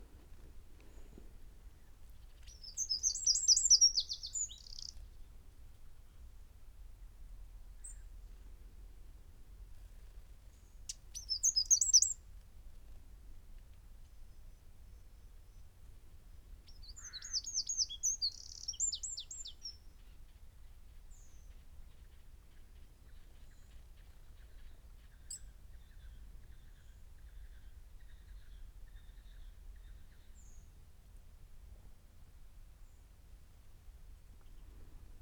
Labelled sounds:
Eurasian Wren (Troglodytes troglodytes)
- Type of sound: song
- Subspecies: troglodytes
- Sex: male
- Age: adult
- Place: Ryedale District, (near West Lutton), North Yorkshire, England, United Kingdom
- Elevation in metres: 100
- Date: 2020-11-10 07:28